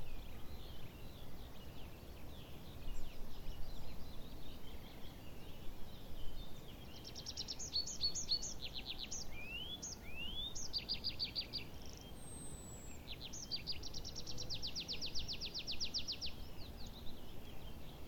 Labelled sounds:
Tree Pipit (Anthus trivialis)
- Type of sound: song